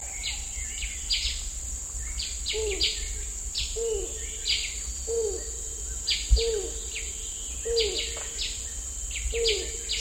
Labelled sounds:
Bornean Ground Cuckoo (Carpococcyx radiceus)
- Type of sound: song
- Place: Sungai Wain Protection Forest, East Kalimantan, Borneo, Indonesia
- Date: 2001-12-18
- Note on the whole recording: Previously published on AVoCet as AV4920. Certainty: 100%. ID determined by: not specifically indicated; recordist normally sees birds recorded and indicates if any question. GPS: xeno-canto. Habitat: in primary forest